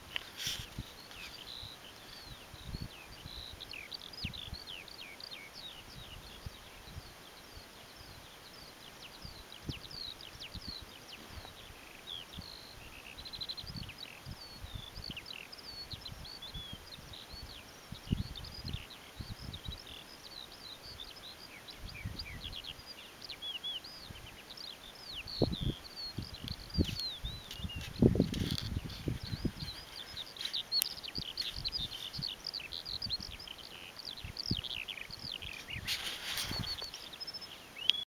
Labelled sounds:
Eurasian Skylark (Alauda arvensis)
- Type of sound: song
- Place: Alpujarra Granadina (near Pórtugos), Granada, Andalucía, Spain
- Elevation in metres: 2400
- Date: 2010-05-05 10:30
- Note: This bird was singing in an open, rocky area along the trail/road near the Mirador de Puerto Molina viewpoint in Parque Nacional de Sierra Nevada. There were very few trees or shrubs, just grasses with a number of larger rocks and boulders in a fairly broad flat area. The bird sang near constantly for many minutes (far longer than I could record with my camera), however I did not have binoculars and could not locate it